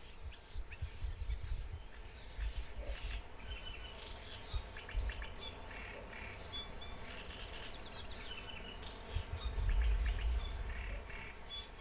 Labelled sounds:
Little Bittern (Ixobrychus minutus)
- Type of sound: song